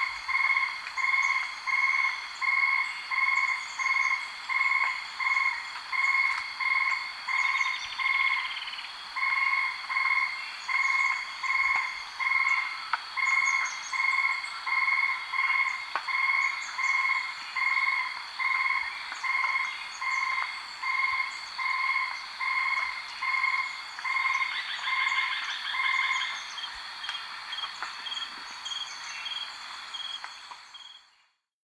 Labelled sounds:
Tatama Tapaculo (Scytalopus alvarezlopezi)
- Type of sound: song